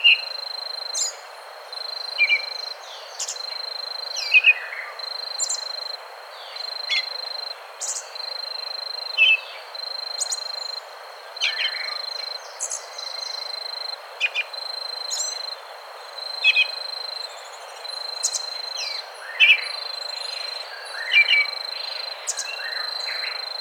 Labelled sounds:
Black-hooded Thrush (Turdus olivater)
- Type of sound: song
- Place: Barinas, San Isidro Tunnel Road, Venezuela
- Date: 2007-01-13 08:00